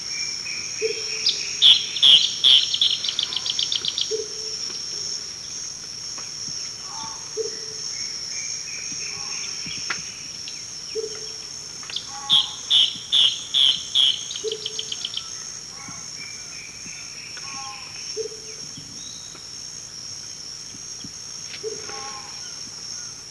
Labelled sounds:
Striated Antbird (Drymophila devillei)
- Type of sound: song